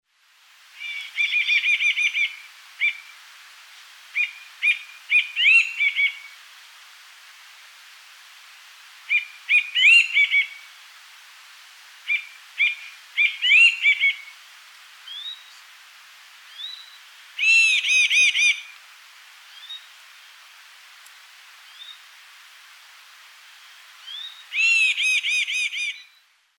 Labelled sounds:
Northern Mountain Cacique (Cacicus leucoramphus)
- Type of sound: call
- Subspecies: leucoramphus
- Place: Napo: upper Cordillera de los Huacamayos, Ecuador
- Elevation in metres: 2150